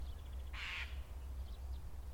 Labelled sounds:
Eurasian Jay (Garrulus glandarius)
- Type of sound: call
- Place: Baix Camp (near Cambrils), Tarragona, Catalunya, Spain
- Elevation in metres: 0
- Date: 2020-05-29 09:30
- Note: Serinus serinus on a tree branch